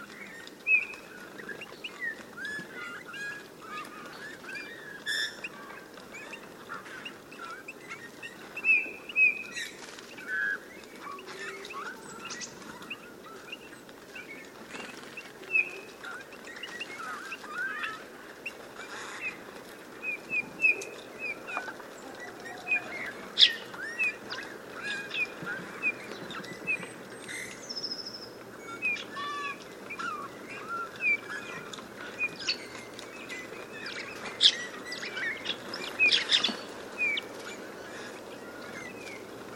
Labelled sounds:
Eurasian Bullfinch (Pyrrhula pyrrhula)
- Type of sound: song